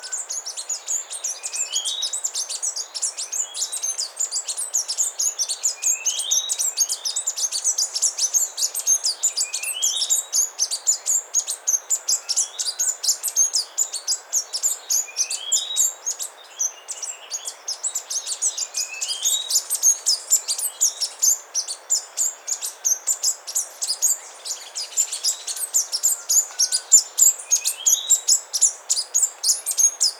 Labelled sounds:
Plushcap (Catamblyrhynchus diadema)
- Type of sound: song
- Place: Ibagué, Tolima, Colombia
- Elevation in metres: 2300
- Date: 2020-07-23 08:00